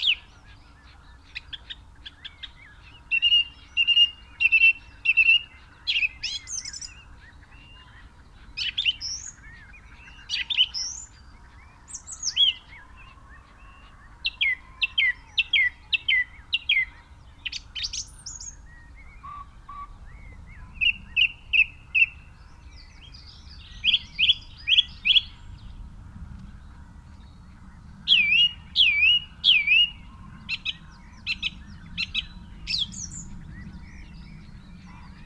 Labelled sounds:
Song Thrush (Turdus philomelos)
- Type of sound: song